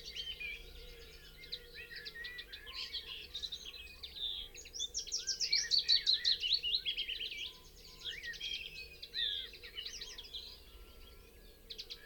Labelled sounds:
Willow Warbler (Phylloscopus trochilus)
- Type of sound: song